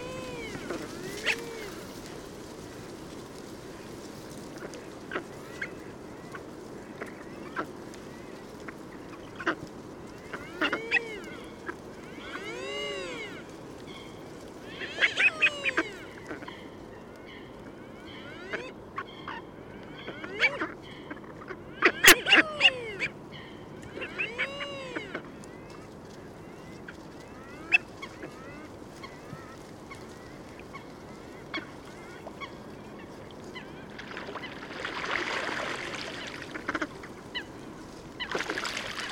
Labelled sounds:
Common Pochard (Aythya ferina)